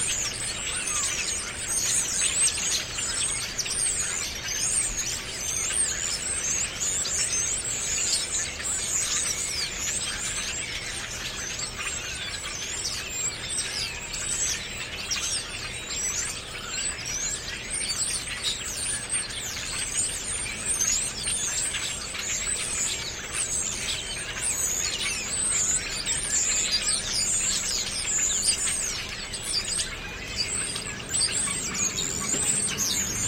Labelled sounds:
Common Starling (Sturnus vulgaris)
- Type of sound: song